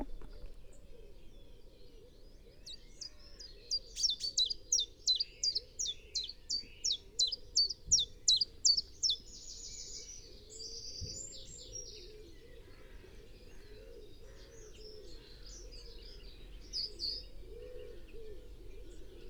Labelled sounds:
Common Chiffchaff (Phylloscopus collybita)
- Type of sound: song
- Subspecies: collybita
- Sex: male
- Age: adult
- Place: Ryedale District (near Helperthorpe), North Yorkshire, England, United Kingdom
- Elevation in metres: 80
- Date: 2023-04-01 06:56